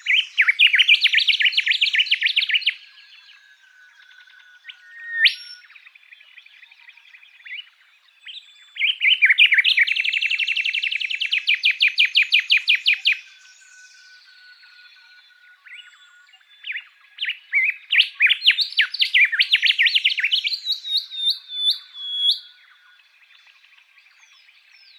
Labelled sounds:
Rufous Whistler (Pachycephala rufiventris)
- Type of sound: song